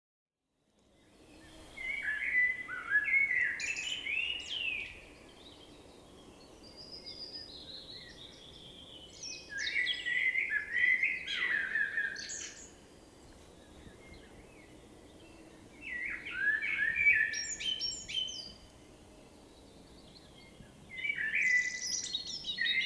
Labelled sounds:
Common Blackbird (Turdus merula)
- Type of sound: song
- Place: Furnes, Hosbjor, county of Hedmark, Norway
- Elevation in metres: 420
- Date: 2014-05-18 21:30